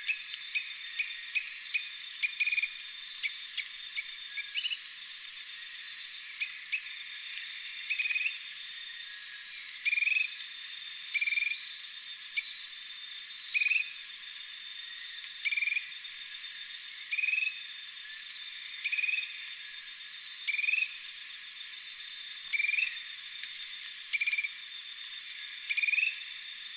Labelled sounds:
Eared Pygmy Tyrant (Myiornis auricularis)
- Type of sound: song